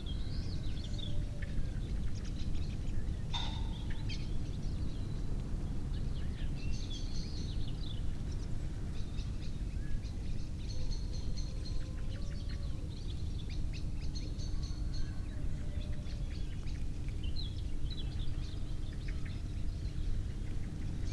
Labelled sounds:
Common Pheasant (Phasianus colchicus)
- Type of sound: call